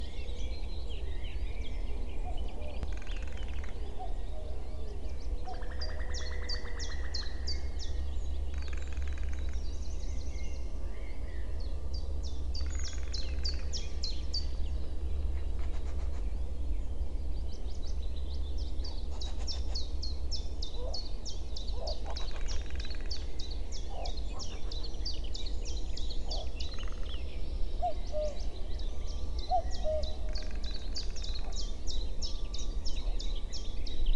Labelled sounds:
Common Cuckoo (Cuculus canorus)
- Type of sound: call, song
- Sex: female, male
- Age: adult
- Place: Bishops Wood, near Chipnall, Shropshire/Staffordshire, England, United Kingdom
- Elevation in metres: 140
- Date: 2021-05-07 07:30
- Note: Male calls and female song